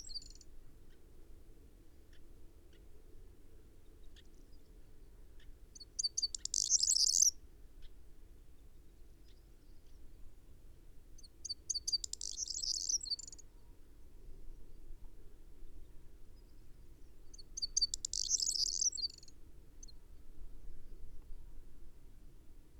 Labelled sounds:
Corn Bunting (Emberiza calandra)
- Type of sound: song